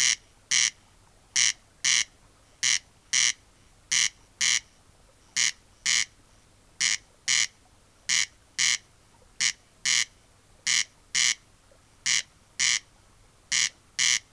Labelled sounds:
Corn Crake (Crex crex)
- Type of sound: song